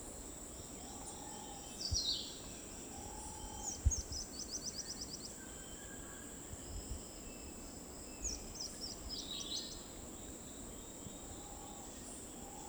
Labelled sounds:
Grey Elaenia (Myiopagis caniceps)
- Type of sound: song